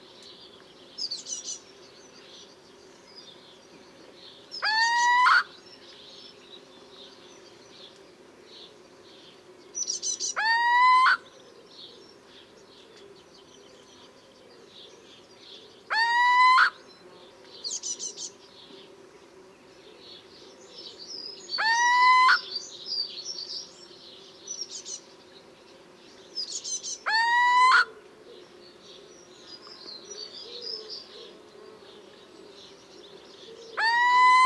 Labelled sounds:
Little Owl (Athene noctua)
- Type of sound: song